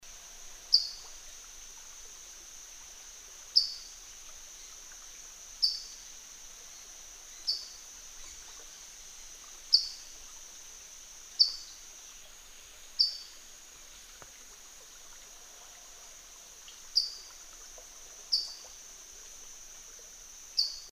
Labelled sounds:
Blue Bunting (Cyanocompsa parellina)
- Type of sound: call
- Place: Chan Chich lodge, Belize
- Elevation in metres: 140
- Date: 2019-03-05 16:50